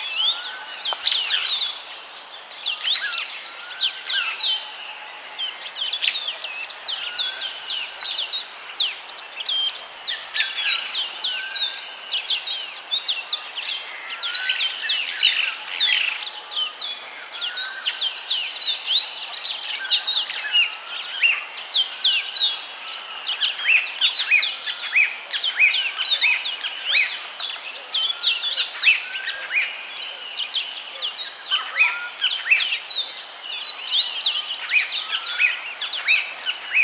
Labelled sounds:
Yellow-fronted Canary (Crithagra mozambica)